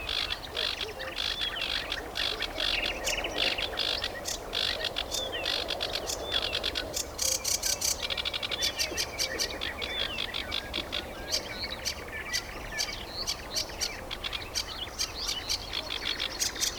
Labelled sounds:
Sedge Warbler (Acrocephalus schoenobaenus)
- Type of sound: song